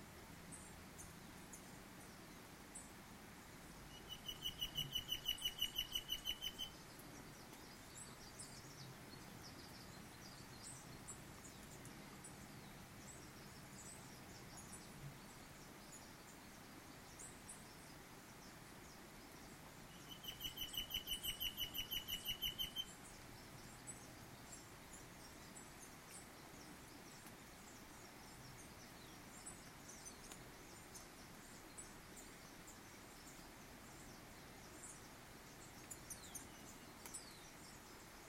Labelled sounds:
Rufous-breasted Antpitta (Grallaricula leymebambae)
- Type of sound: song